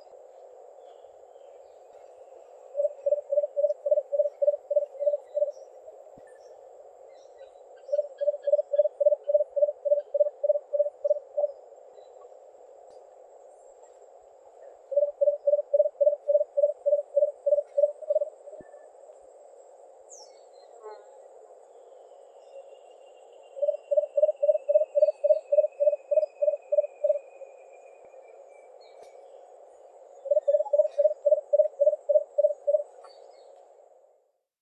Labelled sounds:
Lemon-throated Barbet (Eubucco richardsoni)
- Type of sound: song